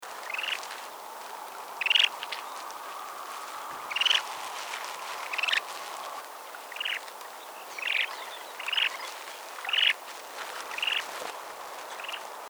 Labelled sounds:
Long-billed Dowitcher (Limnodromus scolopaceus)
- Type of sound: call
- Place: Freshwater Lake, Barrow, North Slope Borough, Alaska, United States
- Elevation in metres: 10
- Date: 2015-06-13 15:58